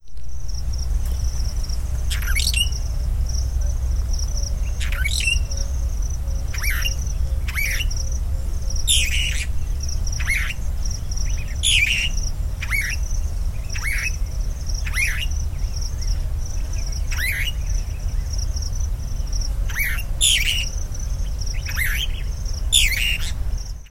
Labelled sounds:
Yellow-billed Shrike (Corvinella corvina)
- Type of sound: call
- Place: Legon Waterworks, Accra, Ghana
- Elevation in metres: 70
- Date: 2021-11-24 08:38